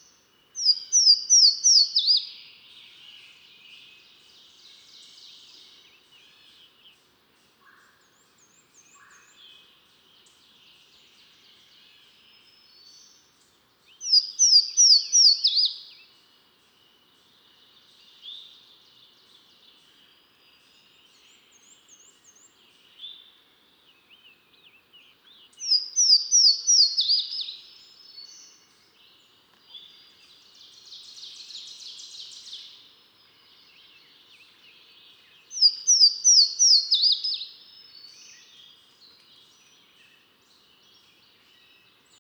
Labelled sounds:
Louisiana Waterthrush (Parkesia motacilla)
- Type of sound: song